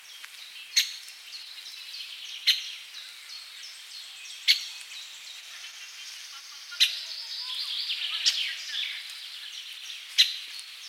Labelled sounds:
Great Spotted Woodpecker (Dendrocopos major)
- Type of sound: call
- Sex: male
- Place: Palangos miesto savivaldybė (near Palanga), Palangos miesto savivaldybė, Klaipėda County, Lithuania
- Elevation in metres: 20
- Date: 2014-06-04 14:12
- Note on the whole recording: Conifer woodland, planted; canopy at some 30-35 m. Undergrowth with other native plants fairly dense. Maybe alarm call too? or maybe when it increases frequency?